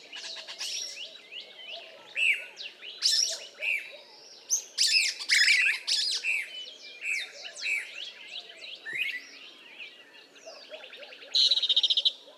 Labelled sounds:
Sulphur-bellied Flycatcher (Myiodynastes luteiventris)